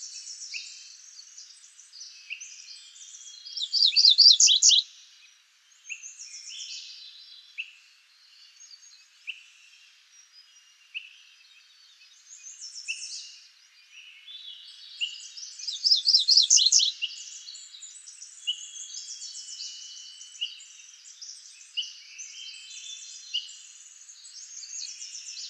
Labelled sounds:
Swainson's Thrush (Catharus ustulatus)
- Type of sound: call